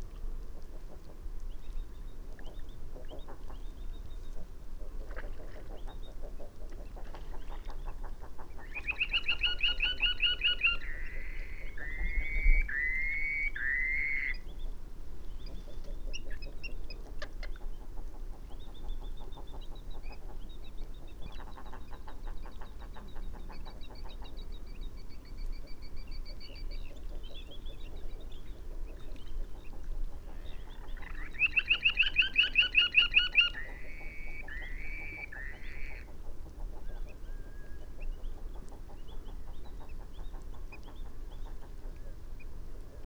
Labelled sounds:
Purple Sandpiper (Calidris maritima)
- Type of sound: song
- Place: Svalbard, Norway
- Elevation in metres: 0
- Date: 2007-07-05